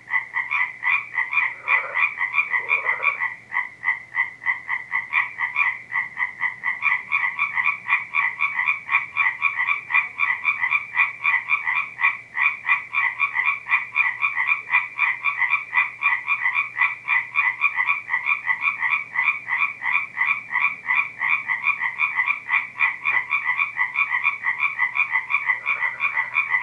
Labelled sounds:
Hyla intermedia
- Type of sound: advertisement call